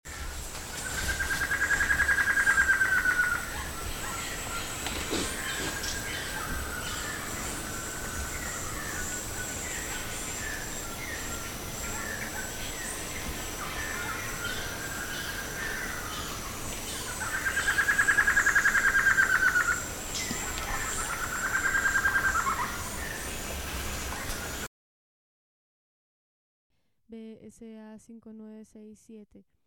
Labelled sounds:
Amazonian Antshrike (Thamnophilus amazonicus)
- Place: PNN Chiribiquete, cunaré- Amú, Colombia
- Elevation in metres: 350
- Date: 2001-01-02